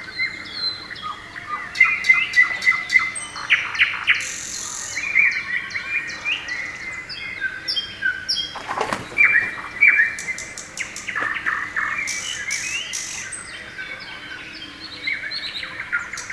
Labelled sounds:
Thrush Nightingale (Luscinia luscinia)
- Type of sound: song